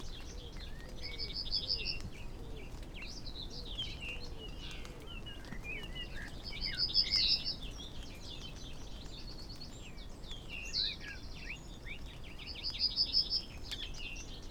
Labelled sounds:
Yellowhammer (Emberiza citrinella)
- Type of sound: song
- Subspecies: citrinella
- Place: Ryedale District, (near Helperthorpe), North Yorkshire, England, United Kingdom
- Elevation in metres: 80
- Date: 2020-06-14 06:56